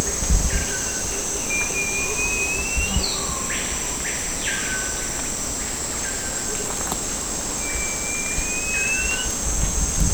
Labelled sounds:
White-masked Antbird (Pithys castaneus)
- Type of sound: song
- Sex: male
- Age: adult
- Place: San Lorenzo, Loreto, Peru
- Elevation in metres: 160
- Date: 2022-11-06 07:00